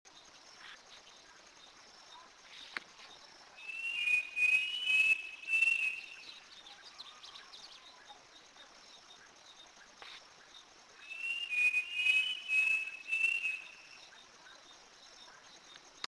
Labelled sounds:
Striped Cuckoo (Tapera naevia)
- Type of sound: song
- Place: Finca Esperanza Verde, Matagalpa, Nicaragua
- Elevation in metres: 1120
- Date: 2009-06-29 7:00
- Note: two birds, duet